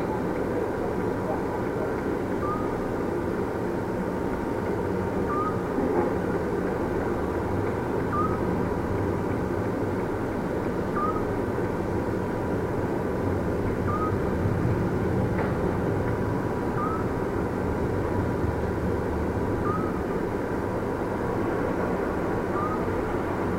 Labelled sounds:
Eurasian Scops Owl (Otus scops)
- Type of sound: song